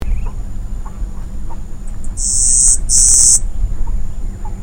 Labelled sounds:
Yellow-browed Sparrow (Ammodramus aurifrons)
- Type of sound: song
- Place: Caseara, TO, Brazil
- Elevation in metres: 180
- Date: 2009-08-03 08:00